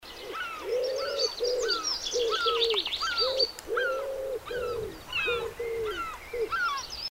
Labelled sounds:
Common Wood Pigeon (Columba palumbus)
- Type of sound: song
- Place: Blackness, Falkirk, Scotland, United Kingdom
- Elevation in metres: 0
- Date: 2013-05-12 06:30